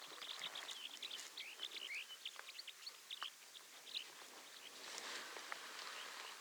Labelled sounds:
Red Crossbill (Loxia curvirostra)
- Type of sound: call, flight call
- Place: Arrondissement de Carpentras (near Bédoin), Vaucluse, Provence-Alpes-Côte d'Azur, France
- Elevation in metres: 1800
- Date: 2021-11-20 09:00